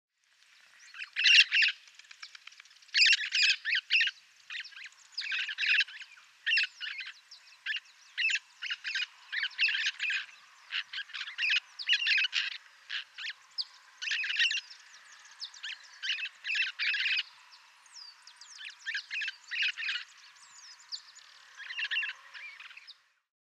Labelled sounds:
Scaly-headed Parrot (Pionus maximiliani)
- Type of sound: call
- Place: Lake south of Santa Laura pass, Salta, Argentina
- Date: 2013-10-15 17:00